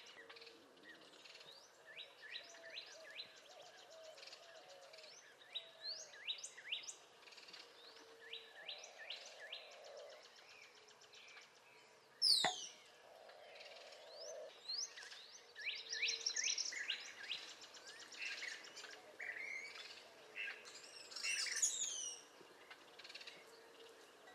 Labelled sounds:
Rose-throated Becard (Pachyramphus aglaiae)
- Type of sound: call